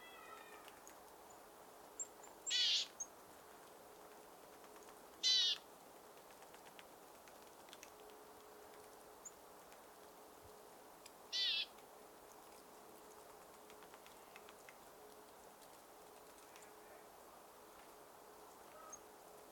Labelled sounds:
Willow Tit (Poecile montanus)